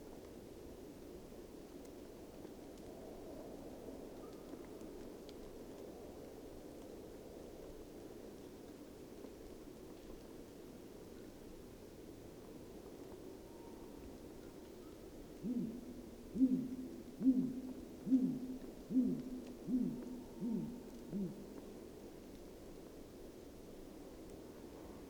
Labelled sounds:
Great Grey Owl (Strix nebulosa)
- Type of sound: song